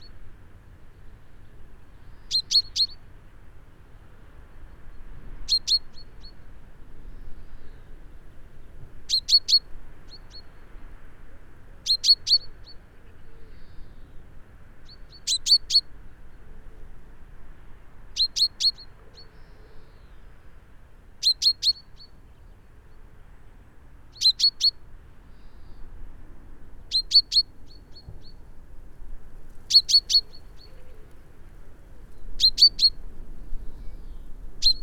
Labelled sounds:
Common Chaffinch (Fringilla coelebs)
- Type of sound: call